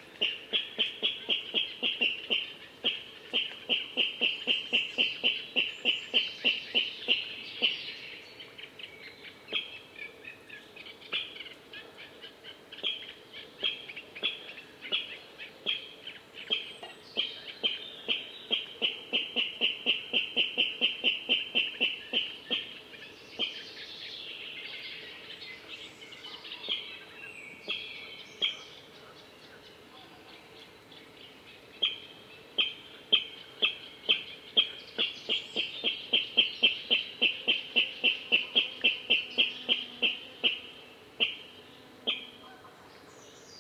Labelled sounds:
Water Rail (Rallus aquaticus)
- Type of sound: call